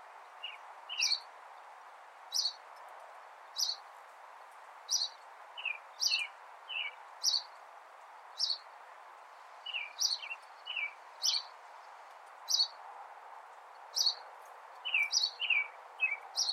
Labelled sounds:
House Sparrow (Passer domesticus)
- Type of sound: song